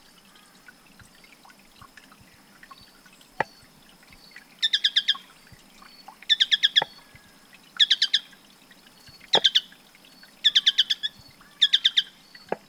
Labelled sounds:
Mouse-colored Tapaculo (Scytalopus speluncae)
- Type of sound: chamado